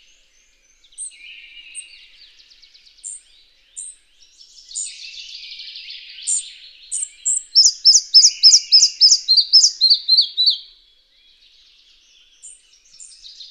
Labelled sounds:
Red-breasted Flycatcher (Ficedula parva)
- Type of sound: song